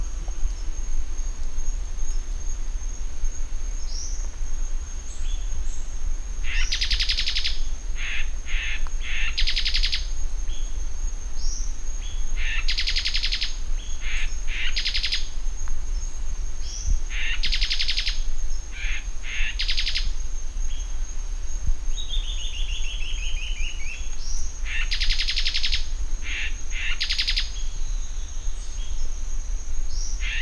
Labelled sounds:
Cinereous Antshrike (Thamnomanes caesius)
- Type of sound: call
- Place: Macarani, Bahia, Brazil
- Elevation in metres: 320
- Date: 2016-09-26 17:30